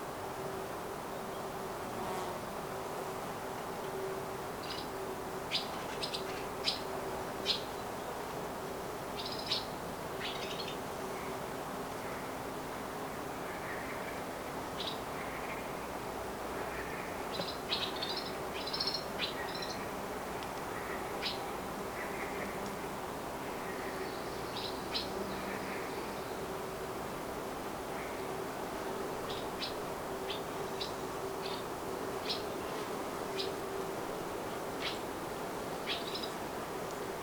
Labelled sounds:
Barn Swallow (Hirundo rustica)
- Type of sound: call